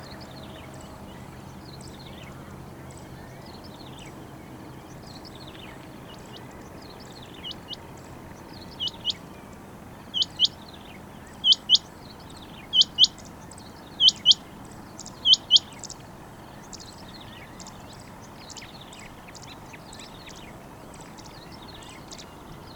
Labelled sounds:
Rain Quail (Coturnix coromandelica)
- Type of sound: song
- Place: Tambon Nong Sarai, Amphoe Pak Chong, Chang Wat Nakhon Ratchasima, Thailand
- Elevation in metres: 280
- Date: 2021-08-18 17:30